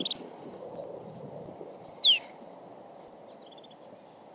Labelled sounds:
Snow Bunting (Plectrophenax nivalis)
- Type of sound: flight call
- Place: Kåddis, Umeå, Västerbottens län, Sweden
- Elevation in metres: 60
- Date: 2017-10-06 07:30